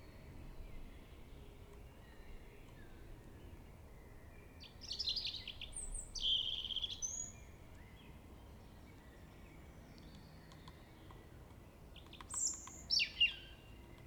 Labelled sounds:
European Robin (Erithacus rubecula)
- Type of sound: song